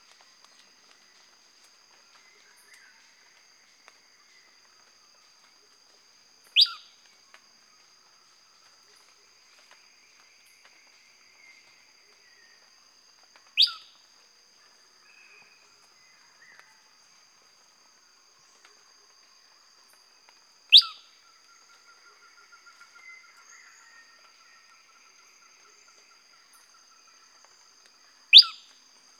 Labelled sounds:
Riverside Wren (Cantorchilus semibadius)
- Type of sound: call